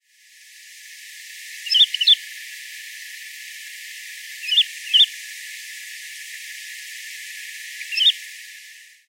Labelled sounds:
Woodlark (Lullula arborea)
- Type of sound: flight call
- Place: Mölndal, Mölndal Municipality, Västra Götaland County, Sweden
- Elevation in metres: 100
- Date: 2022-09-29 09:30